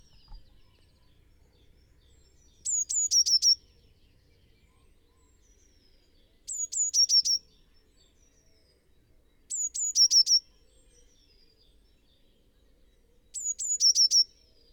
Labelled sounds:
Eurasian Blue Tit (Cyanistes caeruleus)
- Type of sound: call
- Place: Ryedale District (near Helperthorpe), North Yorkshire, England, United Kingdom
- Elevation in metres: 80
- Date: 2017-04-27 05:21